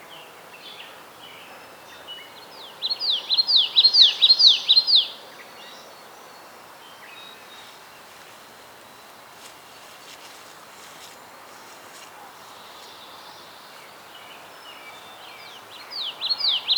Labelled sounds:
Common Yellowthroat (Geothlypis trichas)
- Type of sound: song